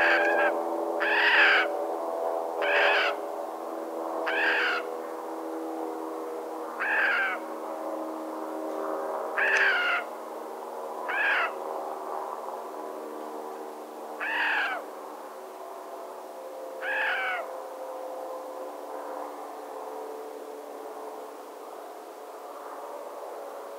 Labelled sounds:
Eurasian Jay (Garrulus glandarius)
- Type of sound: call